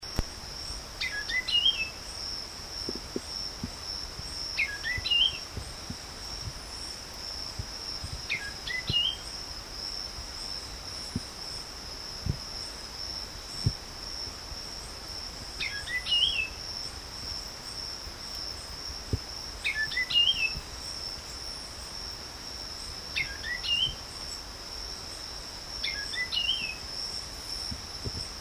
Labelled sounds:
Sooty-headed Wren (Pheugopedius spadix)
- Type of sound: song
- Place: quebrada la Tambora, Predio Los Andes, Vereda Honduras, Municipio de Rionegro, Santander, Colombia
- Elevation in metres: 1750
- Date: 2008-05-08 15:00
- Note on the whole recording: A pair climbing in dense thicket at the ecotone of forest border and bush